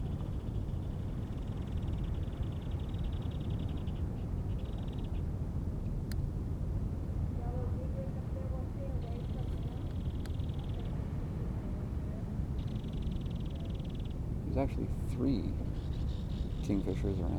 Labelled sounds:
Belted Kingfisher (Megaceryle alcyon)